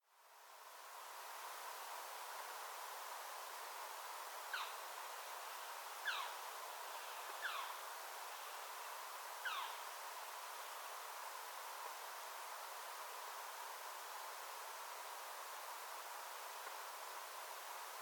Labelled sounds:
Boreal Owl (Aegolius funereus)
- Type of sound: nocturnal flight call
- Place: Hällögern; Västerbotten, Sweden
- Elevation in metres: 0
- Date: 2020-10-03 03:00